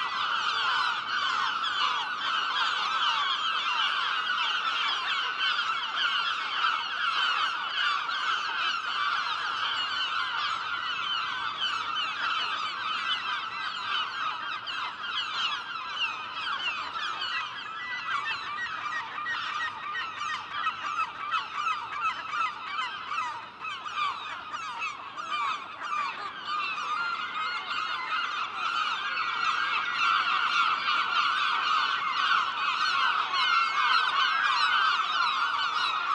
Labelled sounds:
European Herring Gull (Larus argentatus)
- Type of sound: call